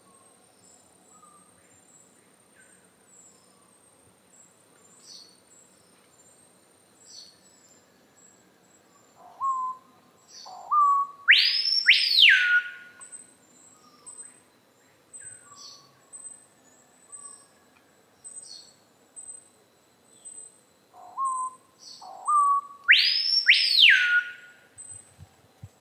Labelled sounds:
Screaming Piha (Lipaugus vociferans)
- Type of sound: song